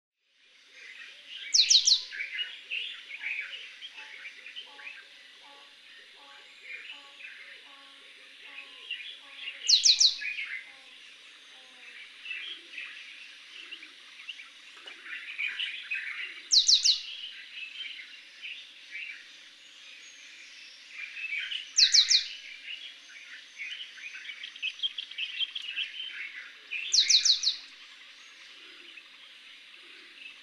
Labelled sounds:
African Pied Wagtail (Motacilla aguimp)